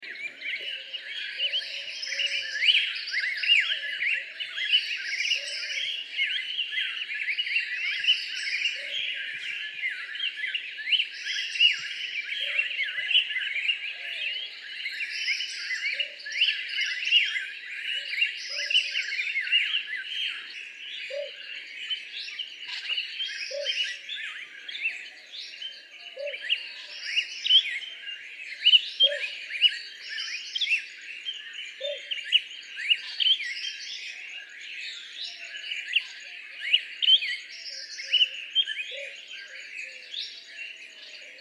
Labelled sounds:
Yellow Grosbeak (Pheucticus chrysopeplus)
- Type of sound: song
- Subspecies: dilutus
- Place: Arroyo La Aduana, Álamos, Sonora, Mexico
- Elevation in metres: 500
- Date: 2019-07-23 05:18
- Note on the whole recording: should include three birds recorded individually in this area at 05:08, 05:09, and 05:20